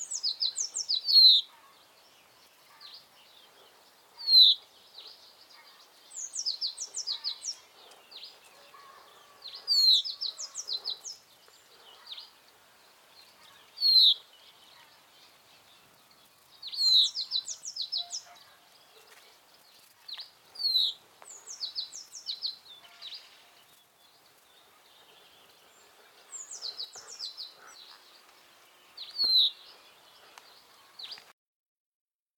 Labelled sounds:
Common Chaffinch (Fringilla coelebs)
- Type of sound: call